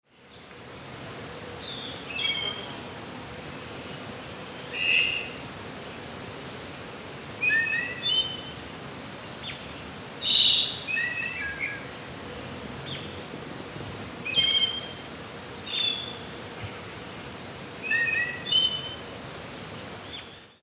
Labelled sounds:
Speckled Nightingale-Thrush (Catharus maculatus)
- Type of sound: song
- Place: Jujuy: PN Calilegua, Argentina
- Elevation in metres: 1500
- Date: 2000-02-01 11:00